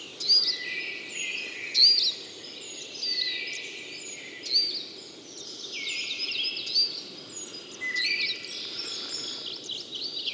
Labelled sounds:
Eurasian Siskin (Spinus spinus)
- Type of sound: flight call
- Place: Road to Teplie Ozera, Irkutsk Oblast, Russian Federation
- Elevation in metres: 480
- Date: 2019-06-20 05:00